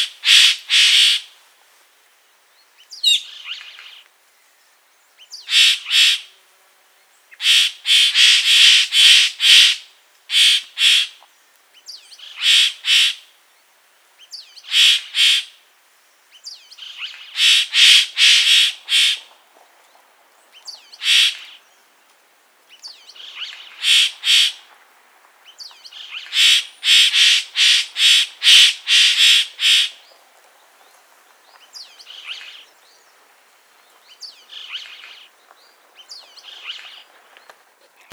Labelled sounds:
White-collared Jay (Cyanolyca viridicyanus)
- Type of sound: call, softsong
- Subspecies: viridicyanus
- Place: Nor Yungas, La Paz Department, Bolivia
- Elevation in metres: 2700
- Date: 2012-09-21 10:00
- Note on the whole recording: Natural vocalizations from three birds (different than in XC124024) sitting about 4-5m up in small roadside trees along cliff below road. 'Softsong' was being given by one bird, and harsher calls (starting at about 42 sec) from the other two